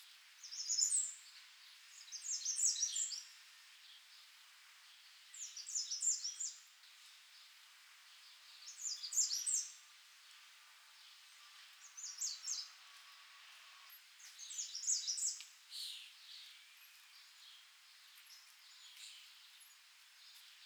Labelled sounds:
American Redstart (Setophaga ruticilla)
- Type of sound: call, flight call, song
- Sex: male
- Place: Steven's Institute Cliffs, Hoboken, Hudson County, New Jersey, United States
- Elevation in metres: 20
- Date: 2017-05-17 08:00
- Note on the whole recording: Immature male yellowstart singing